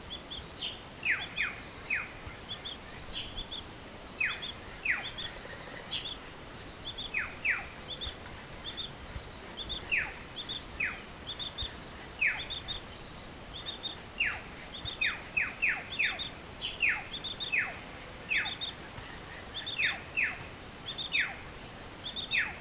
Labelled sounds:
Black-chested Jay (Cyanocorax affinis)
- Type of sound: song